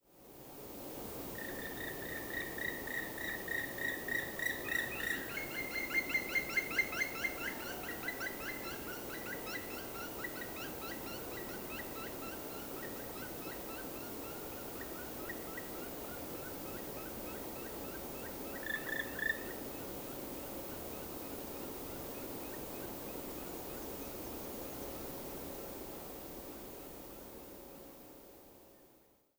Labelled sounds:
Black Woodpecker (Dryocopus martius)
- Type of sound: call, flight call
- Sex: female, male
- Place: Parco Naturale del Monte Avic, Valle d'Aosta, Valle d'Aosta, Italy
- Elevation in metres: 1300
- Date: 2020-02-29 07:30